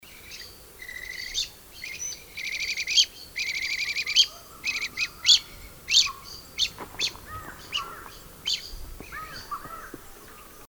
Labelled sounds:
Rufous Babbler (Argya subrufa)
- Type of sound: call
- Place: Usoda, Uttara Kannada, Karnataka, India
- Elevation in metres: 600
- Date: 2014-05-07 16:30